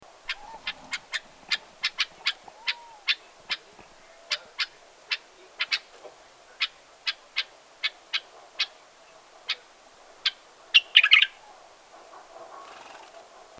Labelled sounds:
White-eared Bulbul (Pycnonotus leucotis)
- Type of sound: call
- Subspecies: leucotis
- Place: Bhuj, Kutch, Gujarat, India
- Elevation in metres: 110
- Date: 2016-01-25 09:15